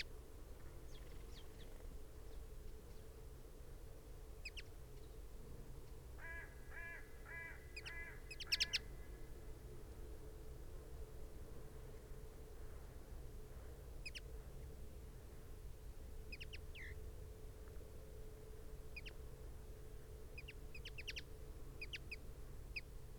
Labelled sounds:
Common Linnet (Linaria cannabina)